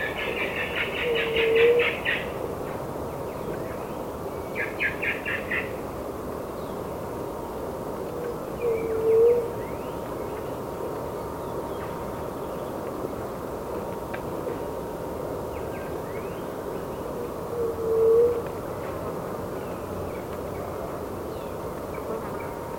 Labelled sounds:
White-tipped Dove (Leptotila verreauxi)
- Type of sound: song